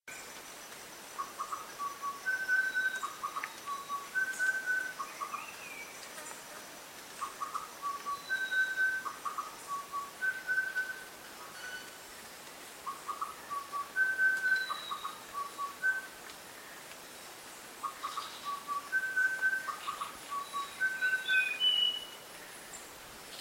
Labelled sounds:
Song Wren (Cyphorhinus phaeocephalus)
- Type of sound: song
- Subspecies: phaeocephalus
- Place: Milpe, Pichincha, Ecuador
- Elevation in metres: 1200
- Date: 2014-11-08 09:30
- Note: In secondary forest. First found at this site just a few days earlier. High in altitude